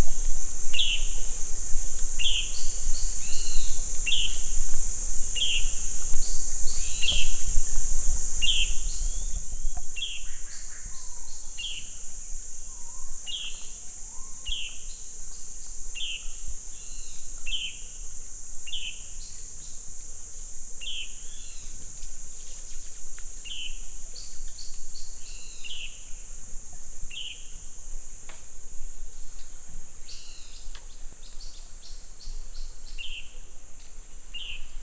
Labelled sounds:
White-breasted Wood Wren (Henicorhina leucosticta)
- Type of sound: song